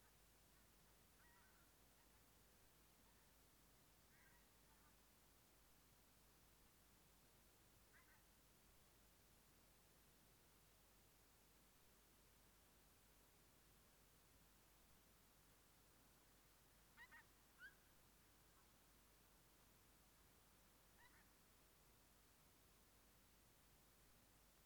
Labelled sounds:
Pink-footed Goose (Anser brachyrhynchus)
- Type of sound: nocturnal flight call